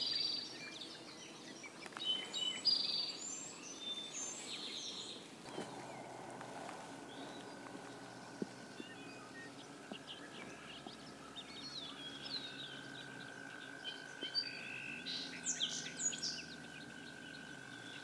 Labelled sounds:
Eastern Towhee (Pipilo erythrophthalmus)
- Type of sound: song